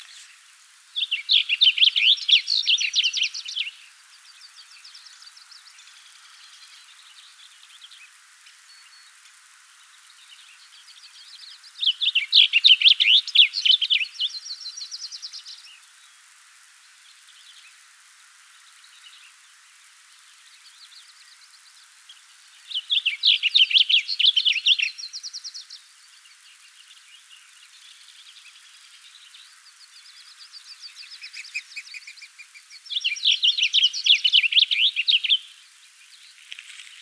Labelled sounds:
Blue Grosbeak (Passerina caerulea)
- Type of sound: song
- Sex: male
- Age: adult
- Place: Catalina State Park, Pima Co., Arizona, United States
- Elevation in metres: 850
- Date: 2021-06-02 05:18